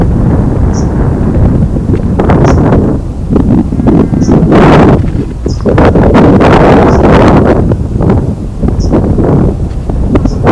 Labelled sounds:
Arctic Warbler (Phylloscopus borealis)
- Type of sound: call
- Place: Shetland Islands, Scotland, United Kingdom
- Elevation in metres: 20
- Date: 2018-08-14 16:00